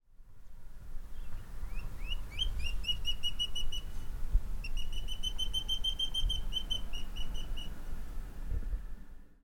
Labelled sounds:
Dark Chanting Goshawk (Melierax metabates)
- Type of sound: call
- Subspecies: avicenniae
- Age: adult
- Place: Al Fatiha, Gazan, Jazan, Saudi Arabia
- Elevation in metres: 200
- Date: 2022-04-05 18:30
- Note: Single bird, one of two in the area but other had flown off, calling from roadside telegraph pole after sunset